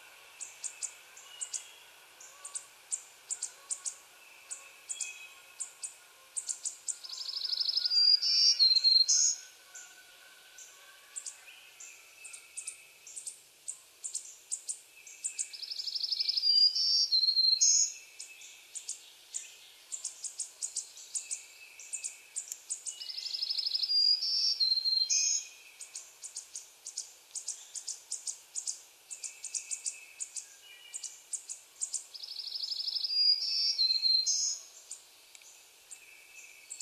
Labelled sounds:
Black-throated Green Warbler (Setophaga virens)